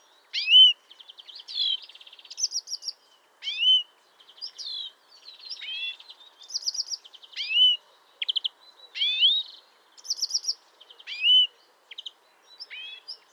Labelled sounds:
European Greenfinch (Chloris chloris)